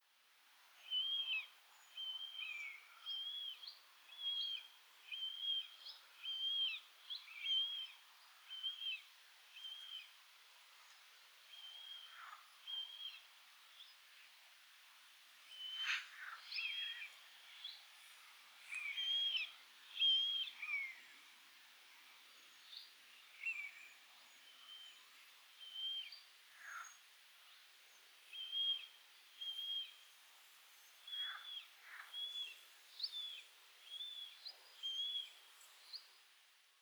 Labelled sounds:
Common Buzzard (Buteo buteo)
- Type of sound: begging call, call
- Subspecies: buteo
- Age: juvenile
- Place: Hobokense Polder, Antwerpen, Belgium
- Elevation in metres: 0
- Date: 2015-09-21 11:30
- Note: Juvenile calling insistently, at least one adult can be heard further in the distance